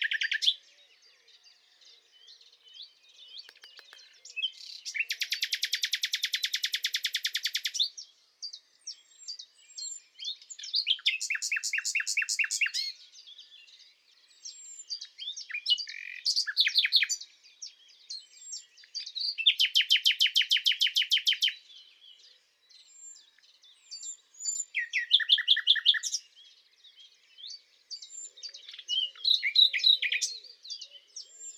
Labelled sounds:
Common Nightingale (Luscinia megarhynchos)
- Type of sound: song